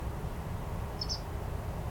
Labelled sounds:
White Wagtail (Motacilla alba)
- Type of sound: flight call, nocturnal flight call
- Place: Châlons-en-Champagne, Marne, Grand Est, France
- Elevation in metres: 90
- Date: 2018-11-23 07:30